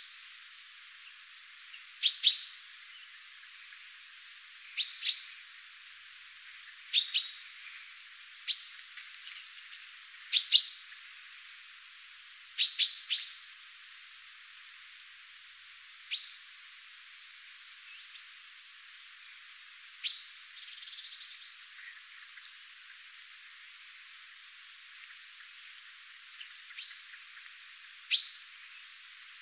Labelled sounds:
Common Chaffinch (Fringilla coelebs)